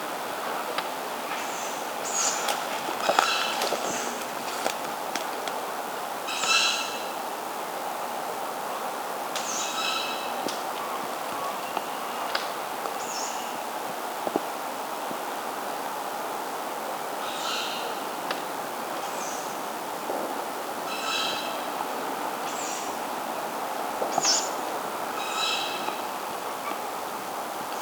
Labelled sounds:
Tawny Owl (Strix aluco)
- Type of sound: begging call